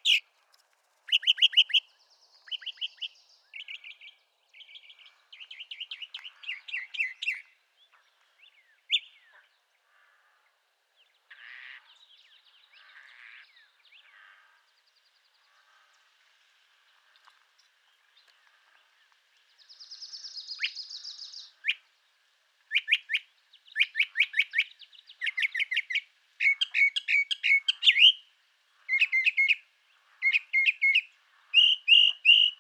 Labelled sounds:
Northern Mockingbird (Mimus polyglottos)